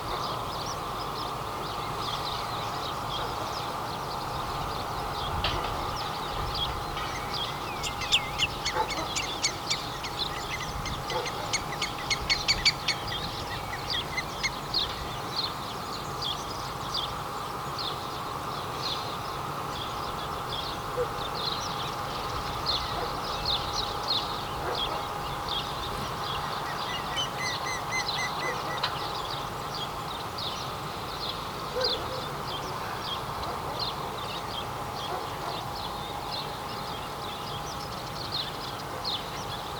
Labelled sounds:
Common Redshank (Tringa totanus)
- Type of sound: flight call